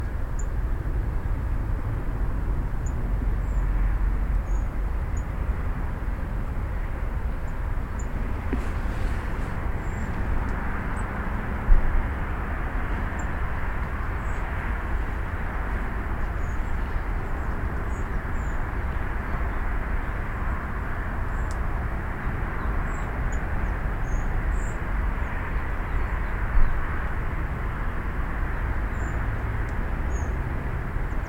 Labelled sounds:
Common Firecrest (Regulus ignicapilla)
- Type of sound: call
- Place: Baden-Württemberg (near Radolfzell am Bodensee), Freiburg, Baden-Württemberg, Germany
- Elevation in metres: 500
- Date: 2017-02-02 12:58
- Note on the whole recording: A single lone firecrest feeding its way back and forth through a row of bushes. There were no other firecrests, no Goldcrests, Treecreepers or other similar sounding species nearby, at least not for long and not as close to me as the firecrest. The firecrest mostly used only one calltype, but e. g. close to the end a few others can be heard, then it flew away. (slow down the recording to hear the difference between the short calls) Recording distance ~3 meters. Weather: no wind, mild, fog